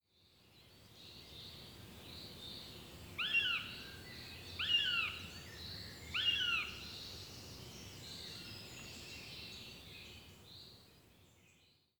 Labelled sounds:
Northern Goshawk (Accipiter gentilis)
- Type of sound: call
- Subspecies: gentilis
- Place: Naturpark Stromberg-Heuchelberg, Baden-Württemberg, Germany
- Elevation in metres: 400
- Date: 2020-05-17 08:47